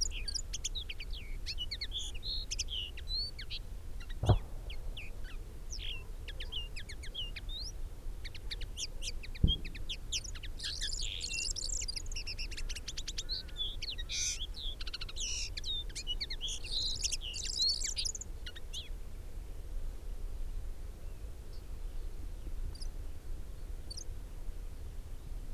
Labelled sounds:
Corn Bunting (Emberiza calandra)
- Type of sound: song